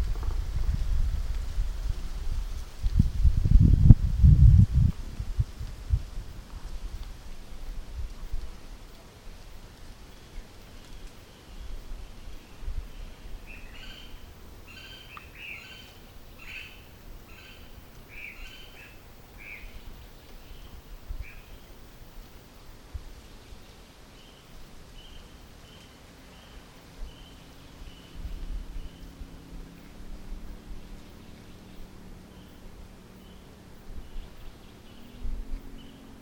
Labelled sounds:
Velasquez's Woodpecker (Melanerpes santacruzi)